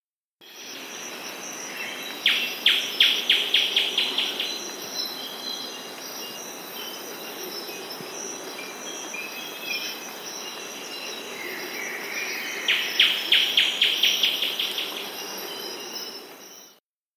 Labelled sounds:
Chestnut-rumped Woodcreeper (Xiphorhynchus pardalotus)
- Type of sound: song
- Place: BDFFP, Amazonas state, Brazil
- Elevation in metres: 110